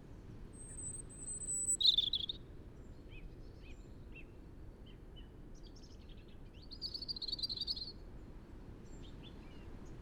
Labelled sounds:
European Robin (Erithacus rubecula)
- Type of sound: song